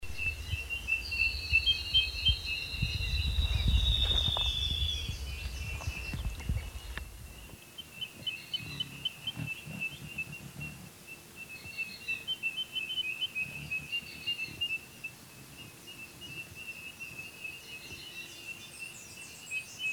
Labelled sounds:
Sierra Nevada Antpitta (Grallaria spatiator)
- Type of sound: call, song, call (species?) and song
- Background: Ochthoeca diadema (call), Synallaxis fuscorufa (song), Metallura tyrianthina (wing hum)
- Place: Magdalena: San Lorenzo ridge, Sierra Nevada de Santa Marta, Colombia
- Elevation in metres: 2580
- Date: 2007-02-06 06:55
- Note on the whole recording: Humid forest. Krabbe (2008) cut 1. Tape reference: A 529-540